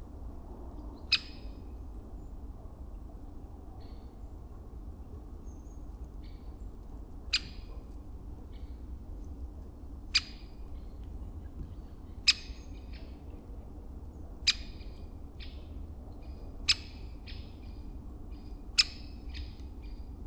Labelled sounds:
Great Spotted Woodpecker (Dendrocopos major)
- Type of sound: call
- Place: Arrondissement d'Argentan (near Gouffern en Auge), Orne, Normandie, France
- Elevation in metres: 220
- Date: 2023-12-17 10:25